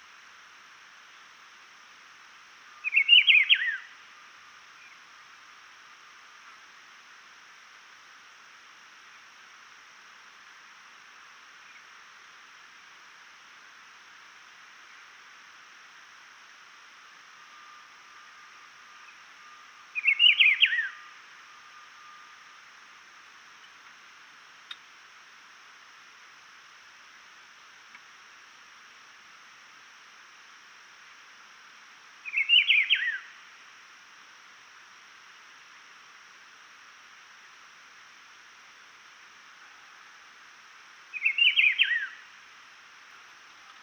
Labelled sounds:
Rufous-browed Peppershrike (Cyclarhis gujanensis)
- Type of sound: call